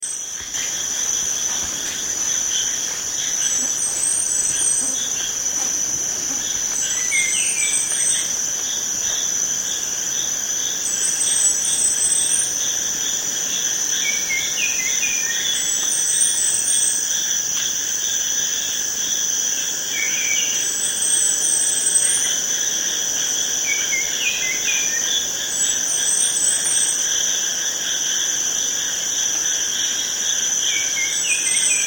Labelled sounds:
Sierra Madre Ground Warbler (Robsonius thompsoni)
- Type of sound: song
- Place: Hamut Camp #2, Baliuag, Sierra Madre Mountains, Luzon, Philippines
- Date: 2009-05-15 09:00